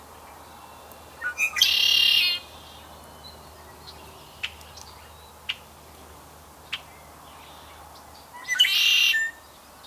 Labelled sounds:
Red-winged Blackbird (Agelaius phoeniceus)
- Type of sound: song
- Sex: male
- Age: adult
- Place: Diaz Lake, Inyo County, California, United States
- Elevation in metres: 1100
- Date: 2022-04-04 11:00